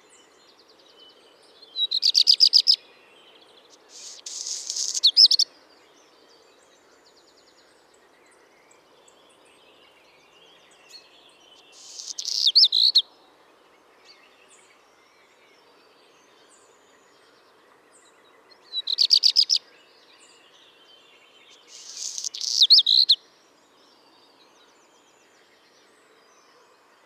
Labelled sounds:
Black Redstart (Phoenicurus ochruros)
- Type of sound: song